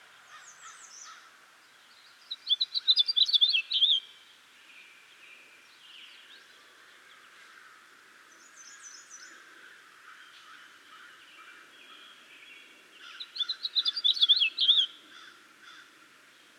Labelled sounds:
House Finch (Haemorhous mexicanus)
- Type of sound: song